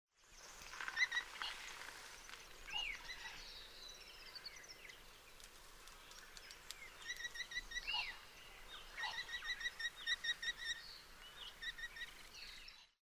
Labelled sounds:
Forty-spotted Pardalote (Pardalotus quadragintus)
- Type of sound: call
- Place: Missionary Road, North Bruny, Tasmania, Australia
- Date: 2023-10-30 12:00